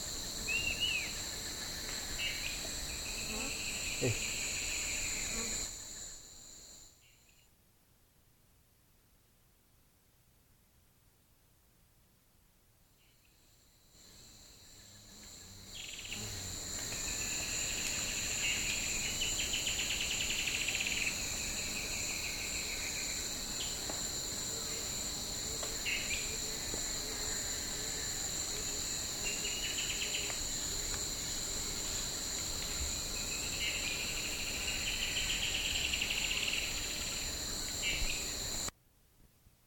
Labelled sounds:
Pygmy Antwren (Myrmotherula brachyura)